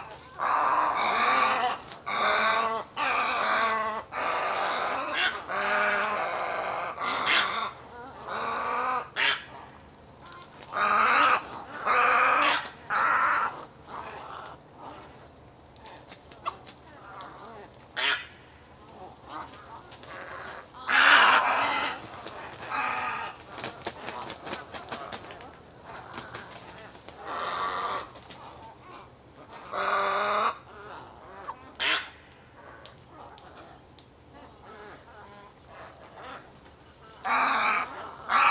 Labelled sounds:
Little Egret (Egretta garzetta)
- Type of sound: call